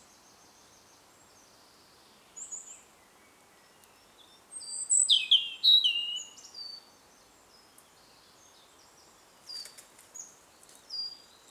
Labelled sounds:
European Robin (Erithacus rubecula)
- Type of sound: song